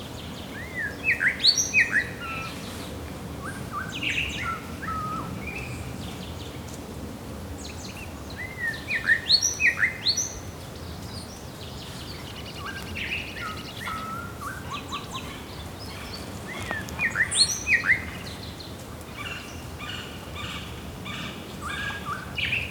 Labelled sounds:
Blue Mockingbird (Melanotis caerulescens)
- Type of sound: song